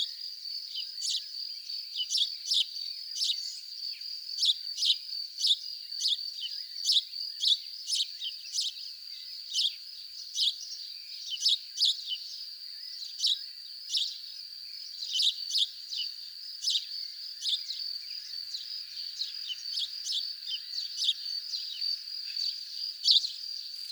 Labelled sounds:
House Sparrow (Passer domesticus)
- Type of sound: call